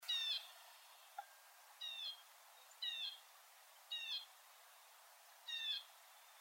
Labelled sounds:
Blue Jay (Cyanocitta cristata)
- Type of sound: call
- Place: Bald Mountain Park, South RA, Oakland County, MI, United States
- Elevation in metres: 280
- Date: 2016-03-11 10:00